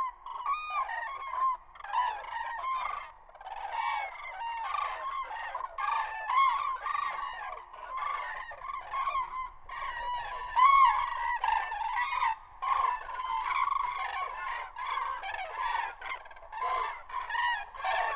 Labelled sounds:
Common Crane (Grus grus)